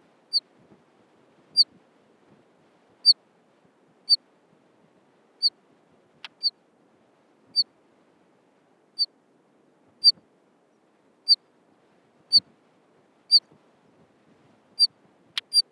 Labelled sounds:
Northern Wheatear (Oenanthe oenanthe)
- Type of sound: call